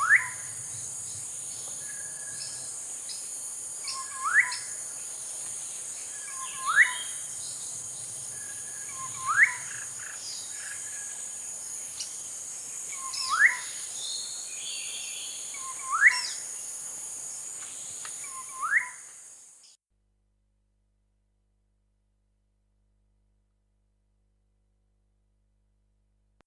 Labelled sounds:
Sunda Scimitar Babbler (Pomatorhinus bornensis)
- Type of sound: song